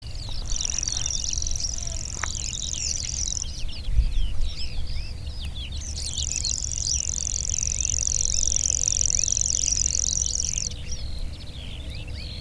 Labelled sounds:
Common Grasshopper Warbler (Locustella naevia)
- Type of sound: song
- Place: Abzelilovskiy rayon, Respublika Bashkortostan, Russian Federation
- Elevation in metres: 400
- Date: 2016-05-06 07:30